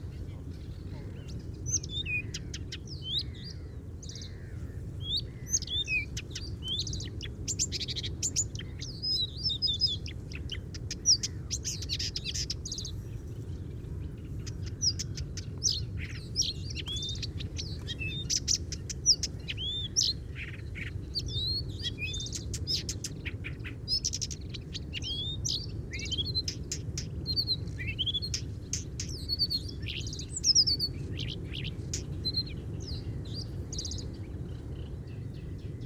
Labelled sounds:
Blyth's Reed Warbler (Acrocephalus dumetorum)
- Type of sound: song
- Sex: male
- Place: Great Britain (near Kilnsea), East Riding of Yorkshire, England, United Kingdom
- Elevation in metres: 5
- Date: 2020-06-13 10:00